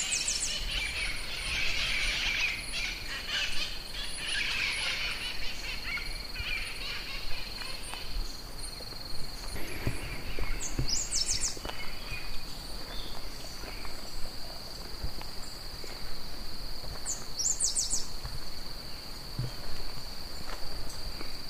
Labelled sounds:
Fulvous-headed Brushfinch (Atlapetes fulviceps)
- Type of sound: song